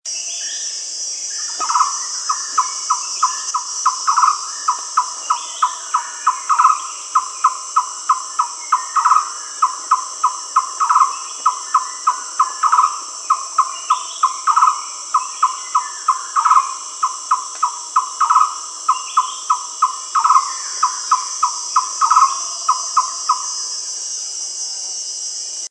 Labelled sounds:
Yellow-crowned Barbet (Psilopogon henricii)
- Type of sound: song
- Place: Paya Maga, Bahagian Limbang, Sarawak, Malaysia
- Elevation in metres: 750
- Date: 2015-06-26 11:00